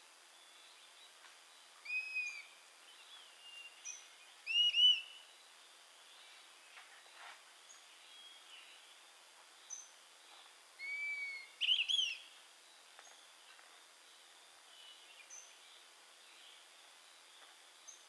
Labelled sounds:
Dusky-capped Flycatcher (Myiarchus tuberculifer)